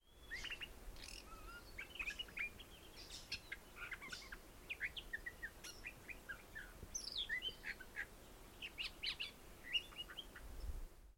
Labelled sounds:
Eastern Orphean Warbler (Curruca crassirostris)
- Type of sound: song
- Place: Ayn Hamran, Dhofar, Oman
- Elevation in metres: 90
- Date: 2015-12-01 12:00
- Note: Male singing from middle of large tree in wadi; several Arabian Warblers singing in same area (although not audible on this track)